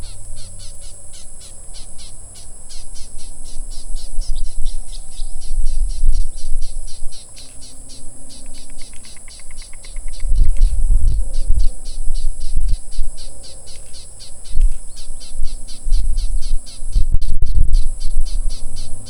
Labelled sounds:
Bell's Vireo (Vireo bellii)
- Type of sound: call
- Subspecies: bellii
- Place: 4 (near Mansfield), Red River Parish, Louisiana. RRNWR, Cemetery general area, United States
- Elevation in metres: 50
- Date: 2013-08-03 09:44
- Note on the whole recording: Best but some wind/ camera shut. Same, after XC215885 Interesting call from something else at 1:08